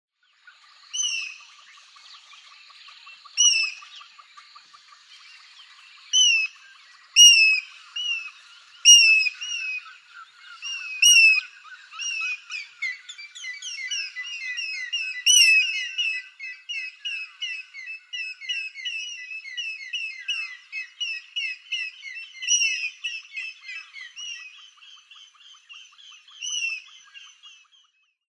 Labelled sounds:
African Grey Hornbill (Lophoceros nasutus)
- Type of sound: call
- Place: Punda Maria area, Kruger National Park, Limpopo, South Africa
- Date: 2013-02-06 16:00